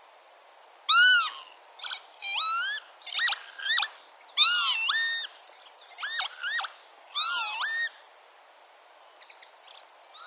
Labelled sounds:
Northern Lapwing (Vanellus vanellus)